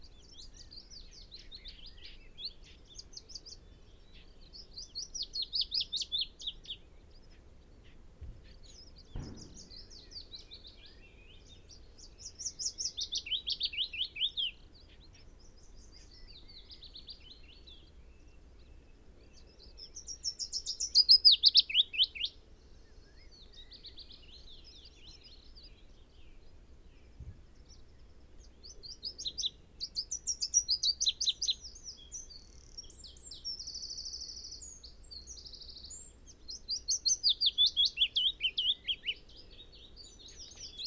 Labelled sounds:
Willow Warbler (Phylloscopus trochilus)
- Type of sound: call, song
- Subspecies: trochilus
- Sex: male
- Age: adult
- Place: Ryedale District (near West Lutton), North Yorkshire, England, United Kingdom
- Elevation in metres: 90
- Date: 2022-04-16 07:19